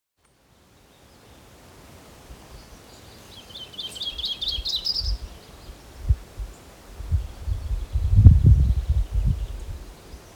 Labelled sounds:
Audubon's Warbler (Setophaga auduboni)
- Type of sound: song
- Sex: male
- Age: adult
- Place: Wenatchee, Chelan County, Washington, United States
- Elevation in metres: 550
- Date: 2023-05-28 12:45